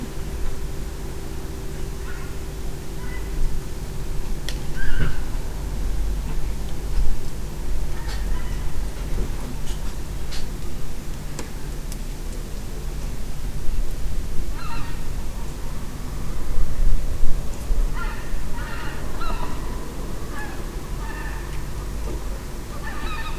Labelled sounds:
Greater White-fronted Goose (Anser albifrons)
- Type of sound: nocturnal flight call
- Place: Great Britain, Dorking, Surrey, England, United Kingdom
- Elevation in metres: 50
- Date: 2021-02-23 00:00